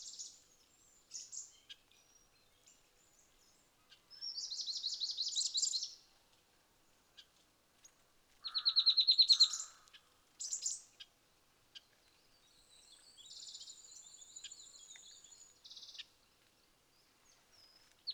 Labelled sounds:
White-tailed Nuthatch (Sitta himalayensis)
- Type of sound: call